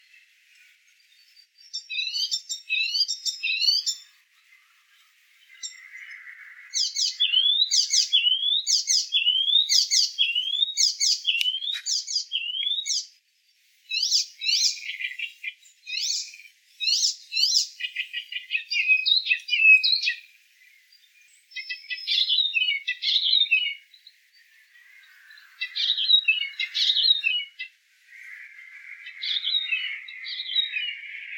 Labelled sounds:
Icterine Warbler (Hippolais icterina)
- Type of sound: song
- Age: adult
- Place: Neustadt bei Coburg, Oberfranken, Bayern, Germany
- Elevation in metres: 340
- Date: 2022-06-05 09:00